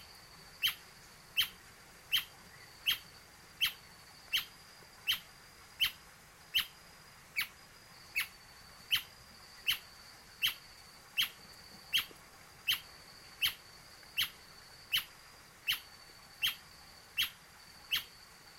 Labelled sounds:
Brasilia Tapaculo (Scytalopus novacapitalis)
- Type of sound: song